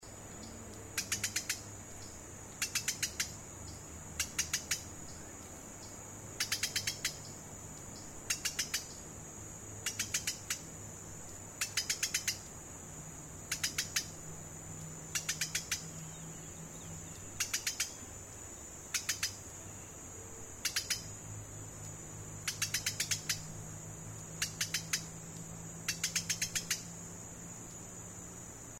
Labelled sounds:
Antioquia Wren (Thryophilus sernai)
- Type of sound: call
- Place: Colombia Km 3 via Bolombolo - Concordia, Cauca Valley, Antioquia, Colombia
- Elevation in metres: 820
- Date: 2011-08-04 15:00